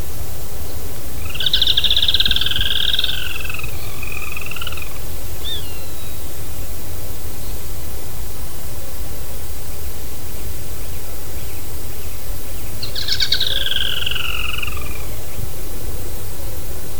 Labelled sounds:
Yellow-chinned Spinetail (Certhiaxis cinnamomeus)
- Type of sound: song
- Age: adult
- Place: Goiânia, Elevatória de Água Bruta Meia Ponte, Goiás, Brazil
- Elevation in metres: 700
- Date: 2021-05-14 10:20